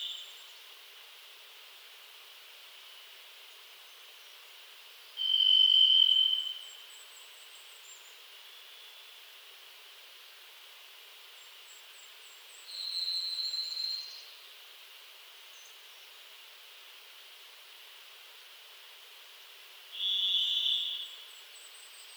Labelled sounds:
Varied Thrush (Ixoreus naevius)
- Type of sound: song